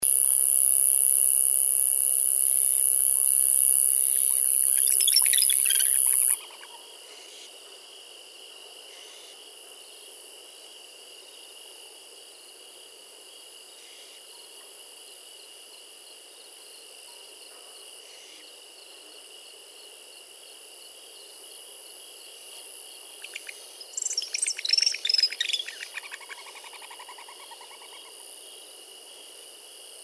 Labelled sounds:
American Barn Owl (Tyto furcata)
- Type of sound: begging call, call
- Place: Edinburg, Hidalgo, Texas, United States
- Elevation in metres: 20
- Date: 2016-01-31 22:00
- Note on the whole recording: Natural vocalizations from multiple individuals, presumable a pair with begging young, around old cabin and water tower amid south Texas brushland dominated by mesquite. One adult was seen flying by before I started recording, but I could not see the birds during (no flashlight handy, and it was bloody dark!), so I can only assume the begging young. The hooting ending of the clinking series is interesting. Happily the loud insect at the very start was silent for most of the recording